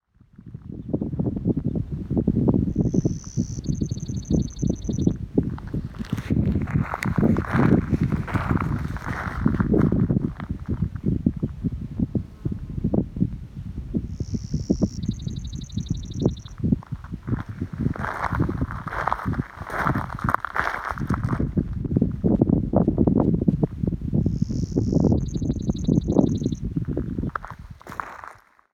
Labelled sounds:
Brewer's Sparrow (Spizella breweri)
- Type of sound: song
- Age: adult
- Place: Pawnee NG East, Weld Cty, Colorado, United States
- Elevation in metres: 1400
- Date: 2021-06-30 8:43
- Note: Windy! Adult singing from a fence line with same nice taller grasses in Pawnee NG. Same individual as XC680714